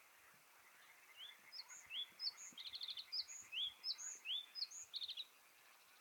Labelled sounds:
Bluethroat (Luscinia svecica)
- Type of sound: song
- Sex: male
- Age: adult
- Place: Favières, Somme, Hauts-de-France, France
- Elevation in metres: 10
- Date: 2020-05-08 22:05